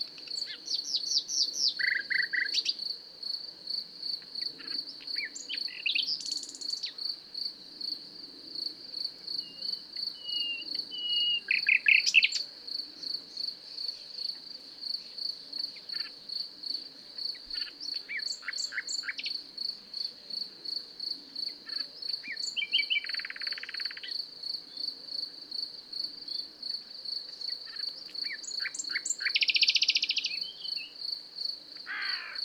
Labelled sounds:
Common Nightingale (Luscinia megarhynchos)
- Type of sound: song